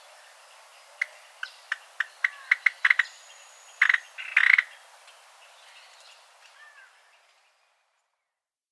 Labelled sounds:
Ochre-faced Tody-Flycatcher (Poecilotriccus plumbeiceps)
- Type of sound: call
- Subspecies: plumbeiceps
- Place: Itatiaia National Park - Três Picos trail, Brazil
- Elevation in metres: 1300
- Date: 2016-08-28 07:00